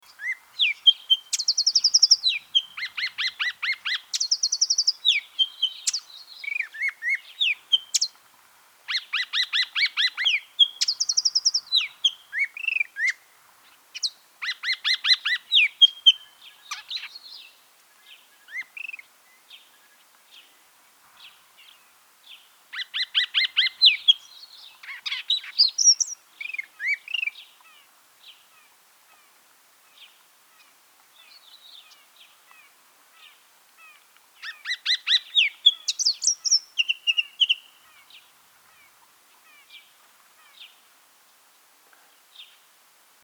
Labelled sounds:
Chestnut-vented Warbler (Curruca subcoerulea)
- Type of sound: song
- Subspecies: subcoerulea
- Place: R358 North of Pofadder, South Africa
- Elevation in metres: 700
- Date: 2019-10-26 05:52